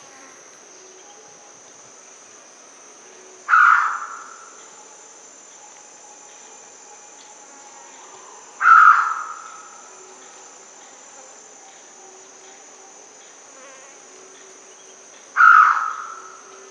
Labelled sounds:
Malayan Peacock-Pheasant (Polyplectron malacense)
- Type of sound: call